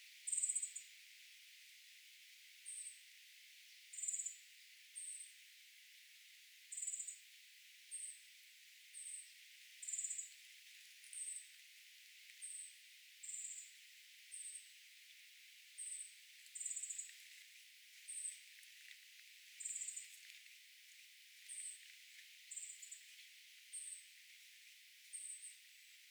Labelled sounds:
Ferruginous Flycatcher (Muscicapa ferruginea)
- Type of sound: call